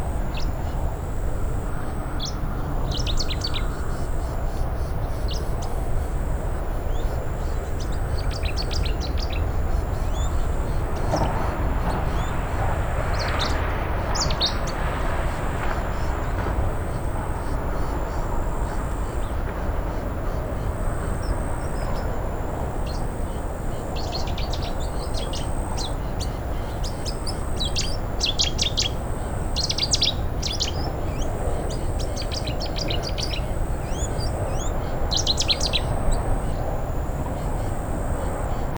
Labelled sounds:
Cetti's Warbler (Cettia cetti)
- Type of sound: song